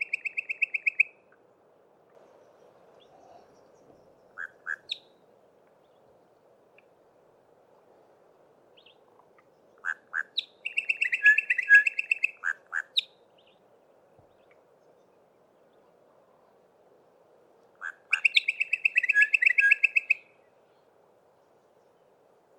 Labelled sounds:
Bokmakierie (Telophorus zeylonus)